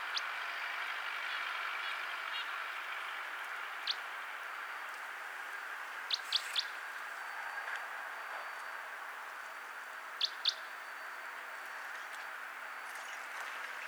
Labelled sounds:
Red Crossbill (Loxia curvirostra)
- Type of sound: call